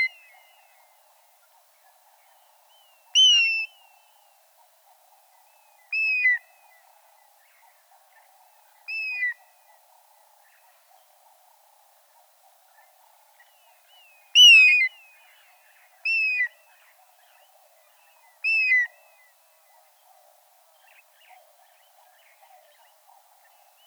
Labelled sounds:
African Grey Hornbill (Lophoceros nasutus)
- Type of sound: alarm call